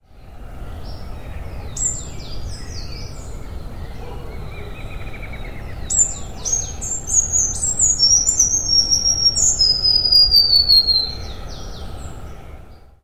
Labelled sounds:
White-rimmed Warbler (Myiothlypis leucoblephara)
- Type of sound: song
- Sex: male
- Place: Serra da Cantareira State Park. São Paulo, Brazil
- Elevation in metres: 900
- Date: 1999-11-01 10:00